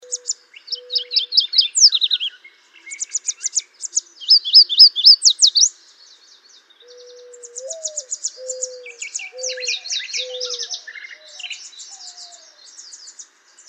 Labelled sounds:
Curve-billed Thrasher (Toxostoma curvirostre)
- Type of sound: call, song
- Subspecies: palmeri
- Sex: male
- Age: adult
- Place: Whitewater Draw WA, near McNeal, Cochise Co, Arizona, United States
- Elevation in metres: 1200
- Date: 2020-04-30 05:10
- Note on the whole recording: not seen at start, when first song of morning occurred, excerpted from another recording; species seen later and recorded at from the same area, interval shortened at 1:28 for 5:13 a.m., at 1:53 for 5:17 a.m